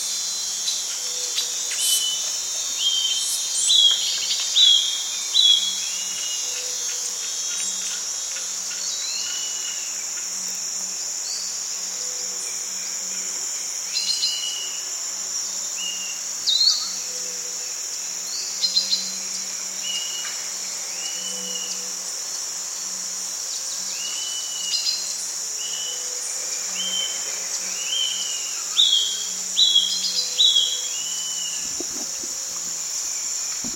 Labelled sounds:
Grey-crowned Flatbill (Tolmomyias poliocephalus)
- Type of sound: song